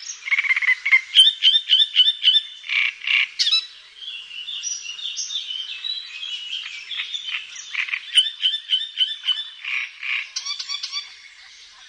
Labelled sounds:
Great Reed Warbler (Acrocephalus arundinaceus)
- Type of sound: song